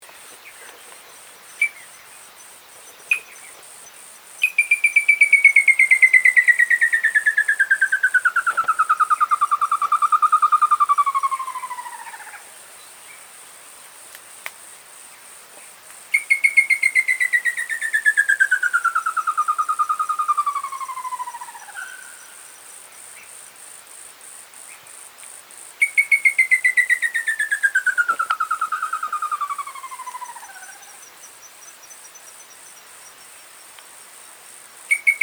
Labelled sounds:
Slaty Bristlefront (Merulaxis ater)
- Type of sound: song
- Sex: male
- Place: Red Trail, Reserva Ecologica Guapiaçu, RJ, Brazil
- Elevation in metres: 900
- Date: 2017-11-12 13:00
- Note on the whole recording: About 20ft away in mature Atlantic rain forest/elfin forest. Heard singing first then called closer with playback. This is a continuation of XC397298. Original cut includes calls followed by songs (last few calls of the sequence can be heard at the beginning of this recording)